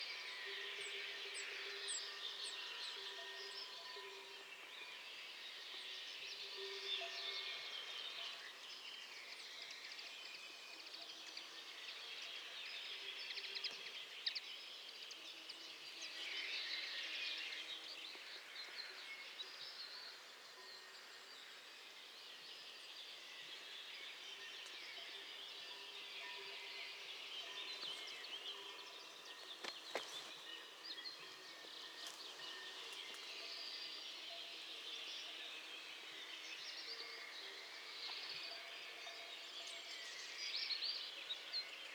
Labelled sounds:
Rock Bunting (Emberiza cia)
- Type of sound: call, flight call
- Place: Le Reposoir, Haute-Savoie, Auvergne-Rhône-Alpes, France
- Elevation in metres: 1800
- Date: 2020-06-13 07:30